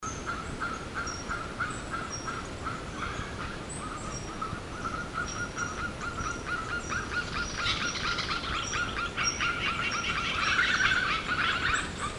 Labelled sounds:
Andean Guan (Penelope montagnii)
- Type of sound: call
- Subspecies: brooki
- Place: Napo: pass of Cord. de los Guacamayos, Ecuador
- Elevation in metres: 2300
- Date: 1991-09-04 7:31